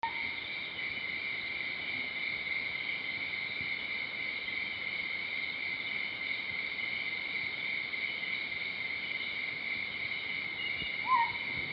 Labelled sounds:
Sao Tome Scops Owl (Otus hartlaubi)
- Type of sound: song
- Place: Príncipe (near Neves Ferreira), Pague, Principe, Sao Tome
- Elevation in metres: 110
- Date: 2019-01-20 20:30
- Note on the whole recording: Recording not modified. Native forest